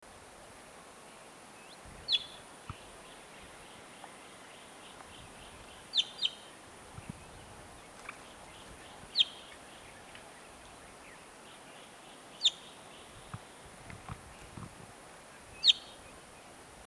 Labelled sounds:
Slender-billed Starling (Onychognathus tenuirostris)
- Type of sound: call
- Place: Lembus Forest, Elgeyo-Marakwet County, Kenya
- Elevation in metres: 2700
- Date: 2020-03-11 07:40